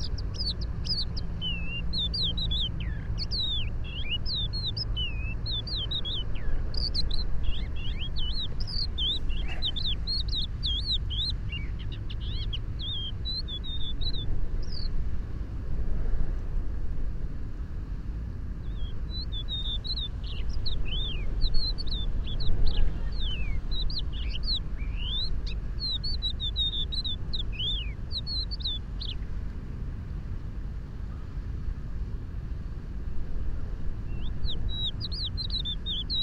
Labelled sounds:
Crested Lark (Galerida cristata)
- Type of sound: song